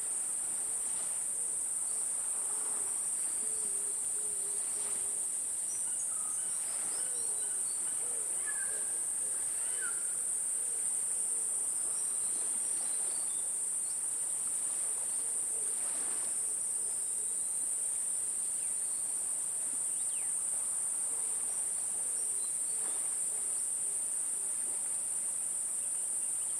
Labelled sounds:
Arafura Fantail (Rhipidura dryas)
- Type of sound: song